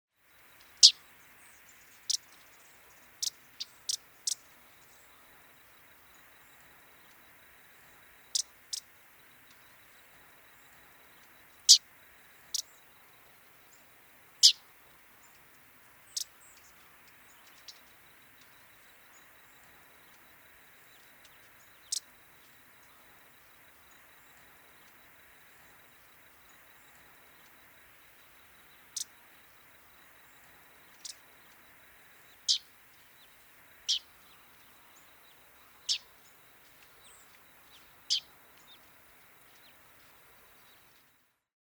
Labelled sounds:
Common Yellowthroat (Geothlypis trichas)
- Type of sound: call
- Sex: male
- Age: adult
- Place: Border Field State Park, Tijuana River Valley, San Diego County, California, United States
- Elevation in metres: 10
- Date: 2022-07-03 07:18